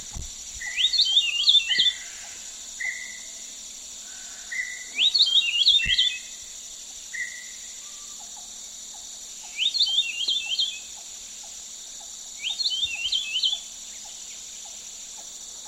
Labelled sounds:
Puff-backed Bulbul (Euptilotus eutilotus)
- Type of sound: song
- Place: Borneo Rainforest Lodge, Danum Valley, Sabah, Borneo, Malaysia
- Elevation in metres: 170
- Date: 2015-09-01 15:30